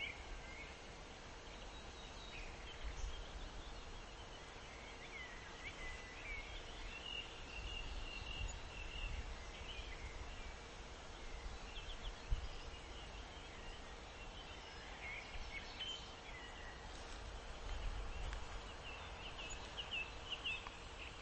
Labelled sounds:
Common Nightingale (Luscinia megarhynchos)
- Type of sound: song